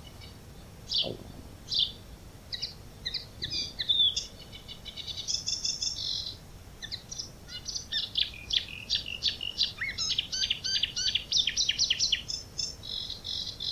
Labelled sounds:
Marsh Warbler (Acrocephalus palustris)
- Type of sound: song